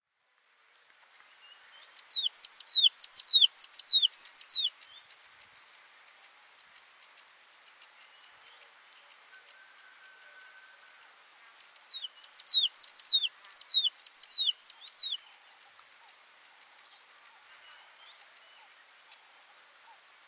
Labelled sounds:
Golden-breasted Bunting (Emberiza flaviventris)
- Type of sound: song
- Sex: male
- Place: Fish River war graves, Bathurst district, Eastern Cape, South Africa
- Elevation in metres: 150
- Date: 2022-06-04 09:01
- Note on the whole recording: Singing from a dead tree in open bushy scrub